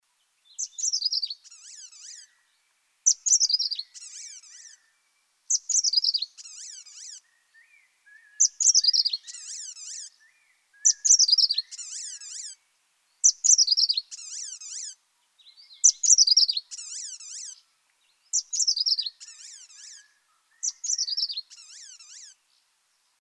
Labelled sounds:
Grey-sided Bush Warbler (Cettia brunnifrons)
- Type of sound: song
- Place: Upper Mandala road, Arrunachal Pradesh, India
- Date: 2018-04-05 07:30